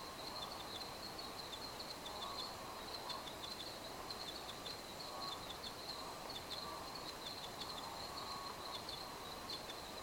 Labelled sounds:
Lesser Sooty Owl (Tyto multipunctata)
- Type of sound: call